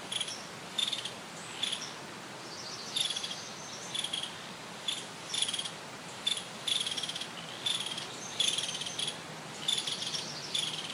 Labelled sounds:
Nuttall's Woodpecker (Dryobates nuttallii)